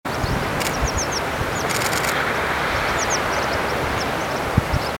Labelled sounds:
Buff-bellied Pipit (Anthus rubescens)
- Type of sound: alarm call
- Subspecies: rubescens
- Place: Saint Mary's / Isles of Scilly Airport (ISC), Isles of Scilly, England, United Kingdom
- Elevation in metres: 20
- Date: 2022-10-08 12:00
- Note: A high pass filter has been applied. These calls were given when the bird took off to join a flock of Meadow Pipits. A nearby camera shutter can also be heard